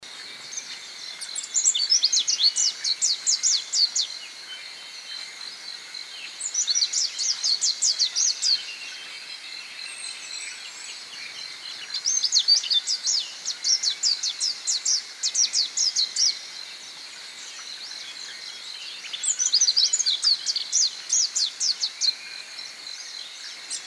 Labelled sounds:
Warbling White-eye (Zosterops japonicus)
- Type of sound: dawn song
- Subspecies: vulcani
- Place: New Bataan, Compostela Valley, Davao Region, Philippines
- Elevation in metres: 1100
- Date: 2020-02-14 05:37